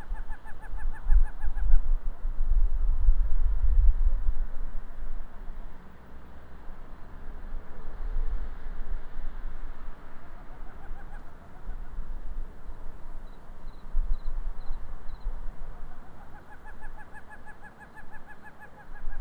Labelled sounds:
Koepcke's Screech Owl (Megascops koepckeae)
- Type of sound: song